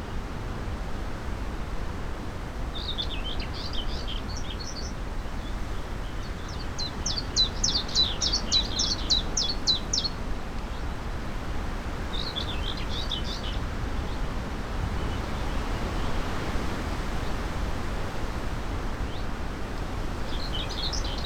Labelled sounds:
Common Chiffchaff (Phylloscopus collybita)